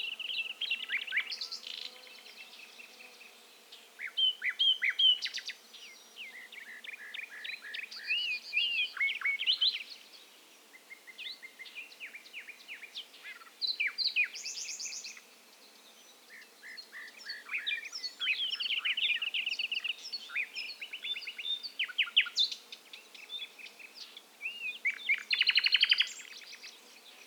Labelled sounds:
Common Nightingale (Luscinia megarhynchos)
- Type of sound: song